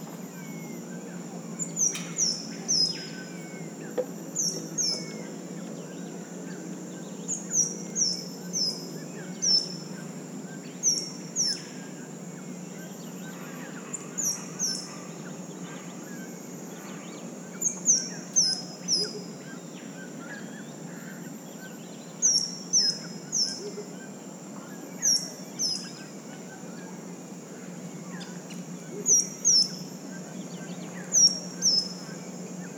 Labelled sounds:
Blue-backed Tanager (Cyanicterus cyanicterus)